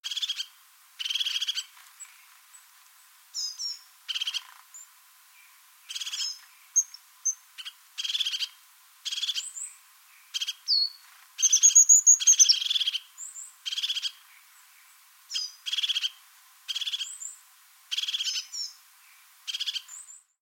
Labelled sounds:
European Crested Tit (Lophophanes cristatus)
- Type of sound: call
- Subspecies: mitratus
- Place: Eriz, Thun District, Canton of Bern, Switzerland
- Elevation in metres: 1300
- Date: 2014-04-17 08:30